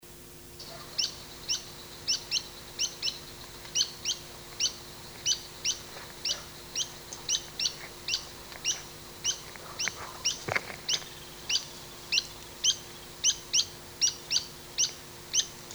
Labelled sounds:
Creamy-crested Spinetail (Cranioleuca albicapilla)
- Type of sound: alarm call
- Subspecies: albigula
- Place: Apurimac: Bosque Ampay, Peru
- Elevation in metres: 3200
- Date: 1983-12-07